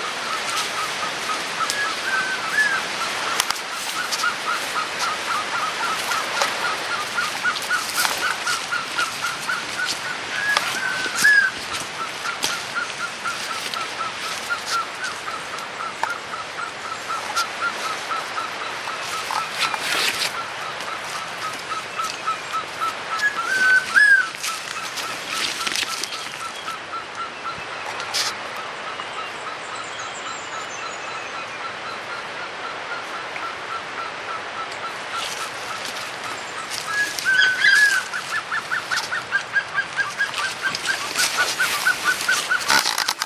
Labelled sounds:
Andean Guan (Penelope montagnii)